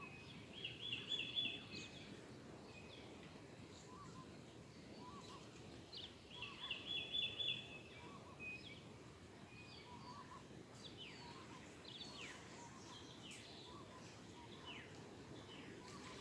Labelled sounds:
Broad-billed Flycatcher (Myiagra ruficollis)